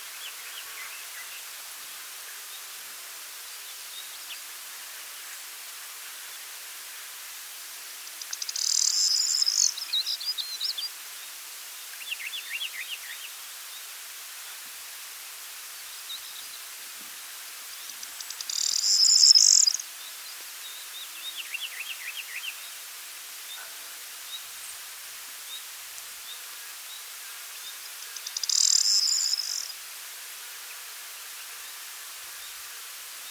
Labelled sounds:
Corn Bunting (Emberiza calandra)
- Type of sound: song